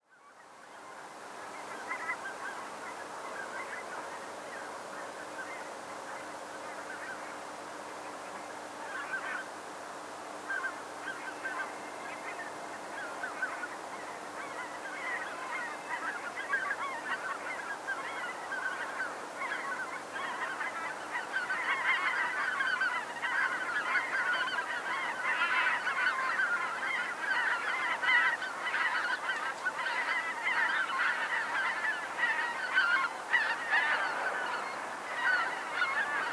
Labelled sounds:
Greater White-fronted Goose (Anser albifrons)
- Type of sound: nocturnal flight call
- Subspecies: albifrons
- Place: Tartu, Tartu City, Tartu maakond, Estonia
- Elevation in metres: 70
- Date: 2022-10-02 22:00